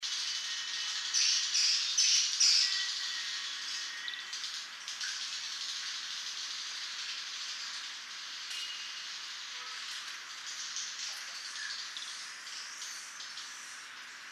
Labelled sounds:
Indian Swiftlet (Aerodramus unicolor)
- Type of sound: call
- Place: Munnar, Idukki County, Kerala, India
- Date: 2017-04-15 17:45
- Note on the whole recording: Calls and echolocation clicks of birds flying inside a small cave